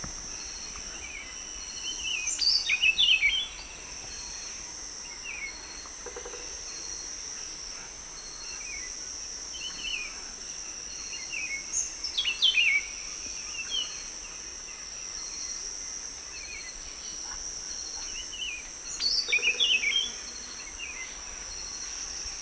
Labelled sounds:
Buff-throated Saltator (Saltator maximus)
- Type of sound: song
- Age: adult
- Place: Soberania, Filadelfia, Manuripi, Departamento de Pando, Bolivia
- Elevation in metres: 300
- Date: 2022-09-20 06:41